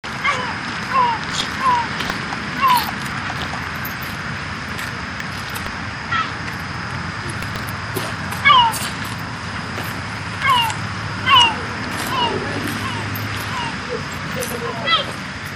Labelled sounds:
Kelp Gull (Larus dominicanus)
- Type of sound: song
- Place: Florianopolis, Florianópolis, Santa Catarina, Brazil
- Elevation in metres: 0
- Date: 2018-04-13 8:18